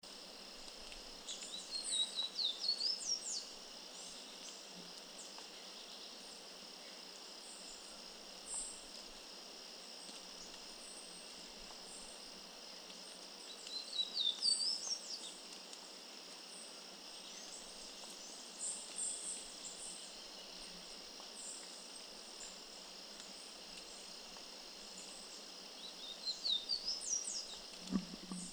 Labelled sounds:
Golden-crowned Warbler (Basileuterus culicivorus)
- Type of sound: variation
- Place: Pq.Neblinas, Bertioga, São Paulo, Brazil
- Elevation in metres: 420
- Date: 2012-04-16 09:00
- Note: FNJV 30151